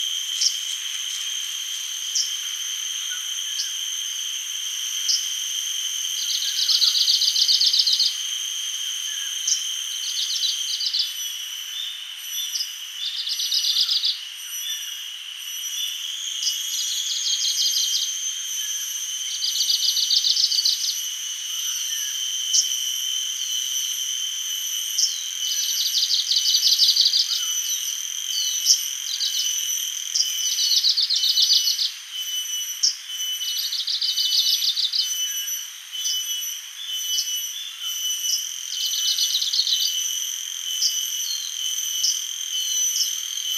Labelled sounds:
Arctic Warbler (Phylloscopus borealis)
- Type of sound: call, song
- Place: West Coast Park, Singapore
- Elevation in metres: 50
- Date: 2020-04-02 10:53